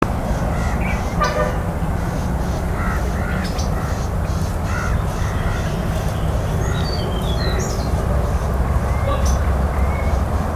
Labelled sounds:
Tickell's Blue Flycatcher (Cyornis tickelliae)
- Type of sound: song
- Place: Bardez (near Calangute), North Goa, Goa, India
- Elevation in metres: 10
- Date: 2013-12-18 08:00